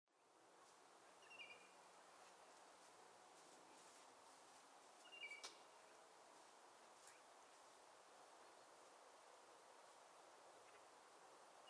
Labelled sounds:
Little Grebe (Tachybaptus ruficollis)
- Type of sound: call
- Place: Karczew near Wasaw, Poland
- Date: 2009-11-14 13:00
- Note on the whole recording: typical call on the passage outside the breeding season